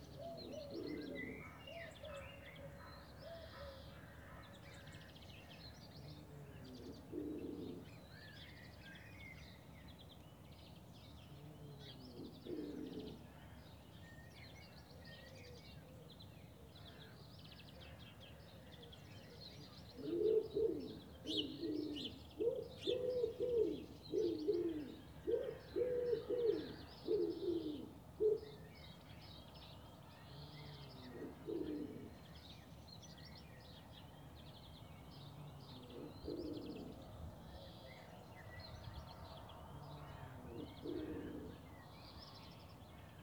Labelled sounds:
Common Wood Pigeon (Columba palumbus)